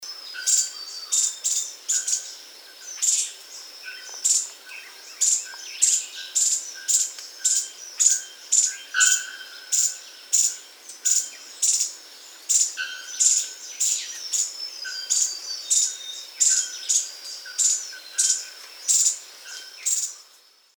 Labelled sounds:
Olive Spinetail (Cranioleuca obsoleta)
- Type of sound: call
- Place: Estrada da Graciosa, Paraná state, Brazil
- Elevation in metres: 875
- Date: 2002-11-18 09:25
- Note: Montane forest. Single bird, moving about on a horizontal branch